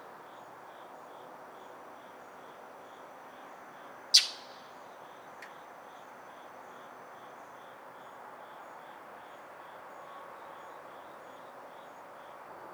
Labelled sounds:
Northern Mockingbird (Mimus polyglottos)
- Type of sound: dawn song